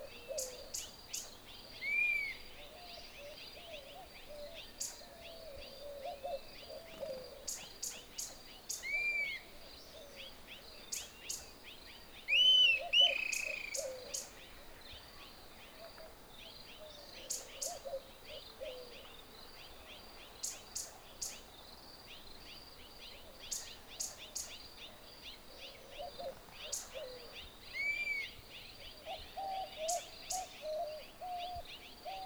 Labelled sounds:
Dusky-capped Flycatcher (Myiarchus tuberculifer)